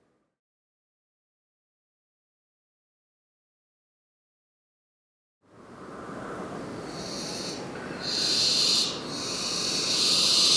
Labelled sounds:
Western Barn Owl (Tyto alba)